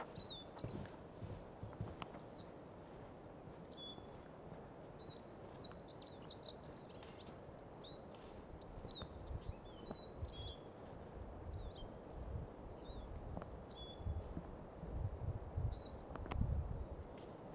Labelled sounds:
Eurasian Siskin (Spinus spinus)
- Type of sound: song
- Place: Myslivka, Dolyns'kyi district, Ivano-Frankivsk Oblast, Ukraine
- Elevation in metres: 1000
- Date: 2023-04-29 18:00